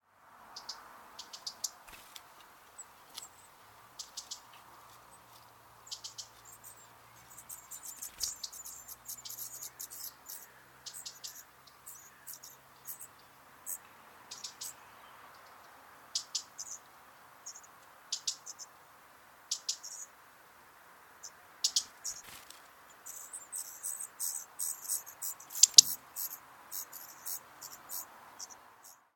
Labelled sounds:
Common Redstart (Phoenicurus phoenicurus)
- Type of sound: begging call
- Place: Villa Mattoni, TE, Italy
- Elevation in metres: 260
- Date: 2022-05-21 19:30
- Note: Adult feeding youngster into a wooden nestbox